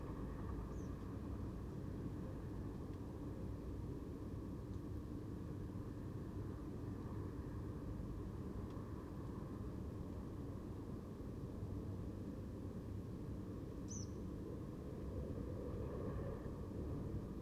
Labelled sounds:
Tree Pipit (Anthus trivialis)
- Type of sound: nocturnal flight call
- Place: Leno, Provincia di Brescia, Lombardia, Italy
- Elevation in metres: 70
- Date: 2023-09-11 04:30